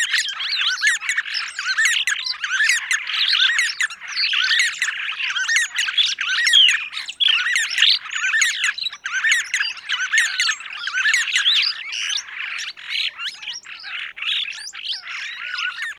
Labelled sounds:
D'Arnaud's Barbet (Trachyphonus darnaudii)
- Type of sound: song